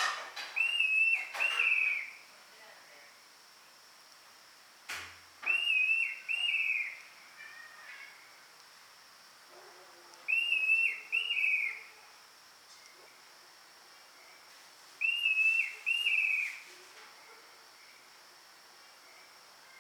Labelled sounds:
Montane Nightjar (Caprimulgus poliocephalus)
- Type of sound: song